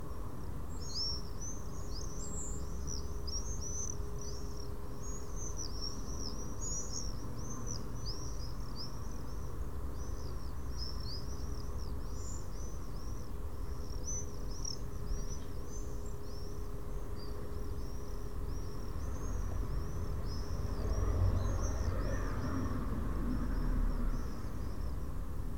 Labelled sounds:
Common Swift (Apus apus)
- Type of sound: flight call
- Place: Great Britain (near Hunmanby), North Yorkshire, England, United Kingdom
- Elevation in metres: 60
- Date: 2020-06-24 22:15